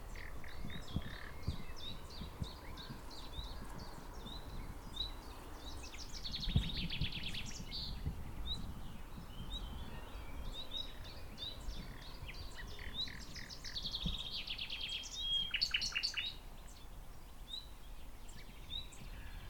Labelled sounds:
Common Nightingale (Luscinia megarhynchos)
- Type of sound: alarm call